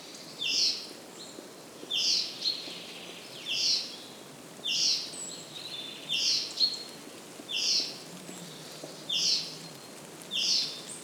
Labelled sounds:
Common Chaffinch (Fringilla coelebs)
- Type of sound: call